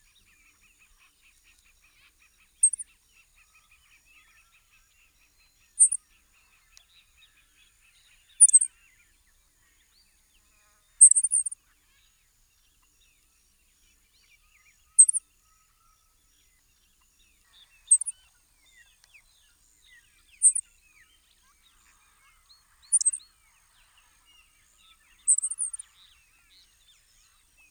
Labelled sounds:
Black-masked Finch (Coryphaspiza melanotis)
- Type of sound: song